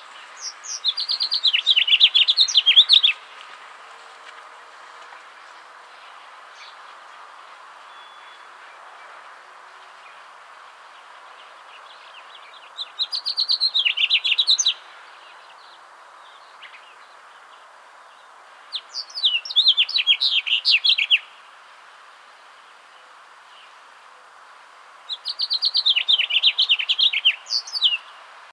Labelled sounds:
House Finch (Haemorhous mexicanus)
- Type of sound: song